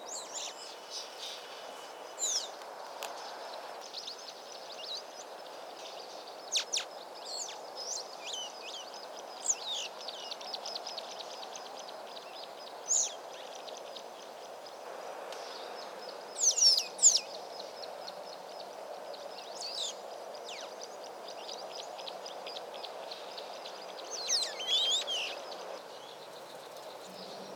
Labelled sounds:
Black Saw-wing (Psalidoprocne pristoptera)
- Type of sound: flight call